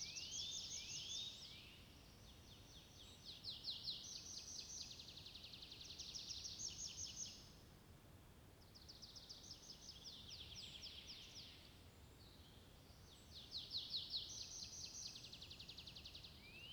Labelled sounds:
Tree Pipit (Anthus trivialis)
- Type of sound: song